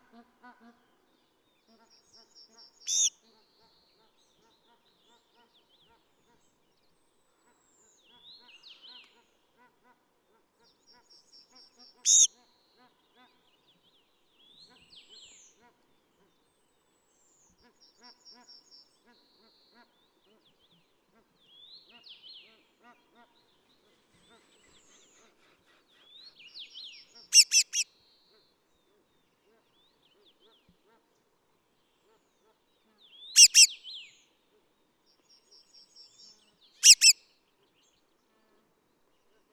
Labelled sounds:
Red-throated Thrush (Turdus ruficollis)
- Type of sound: call
- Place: Ider Gol, Mongolia
- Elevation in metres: 2230
- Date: 2013-05-25 06:31